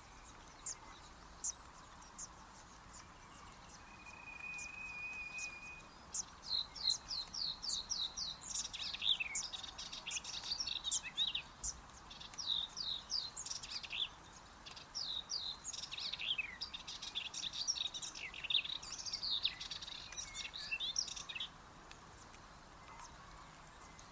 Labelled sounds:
Melodious Warbler (Hippolais polyglotta)
- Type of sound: song